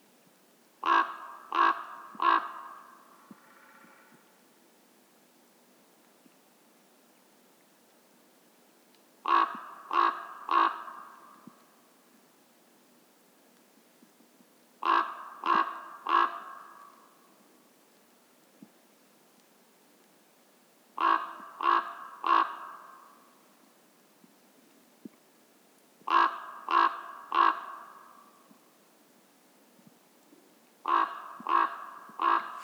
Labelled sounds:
Northern Raven (Corvus corax)
- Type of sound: call
- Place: Sarnen, Obwalden, Obwalden, Switzerland
- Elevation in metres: 1700
- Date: 2022-11-08 15:00